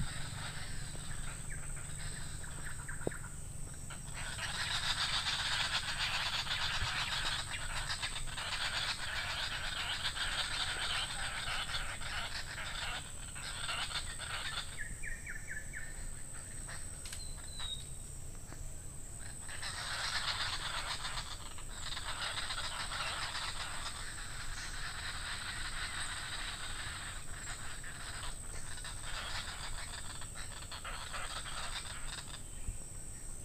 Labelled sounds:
Capuchin Babbler (Turdoides atripennis)
- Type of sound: cris